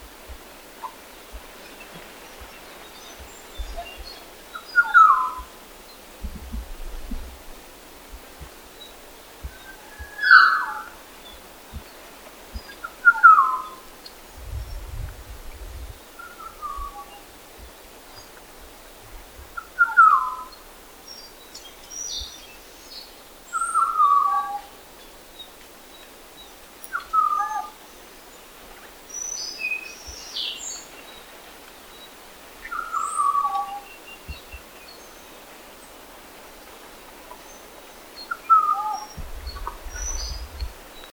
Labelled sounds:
Timor Oriole (Oriolus melanotis)
- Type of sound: song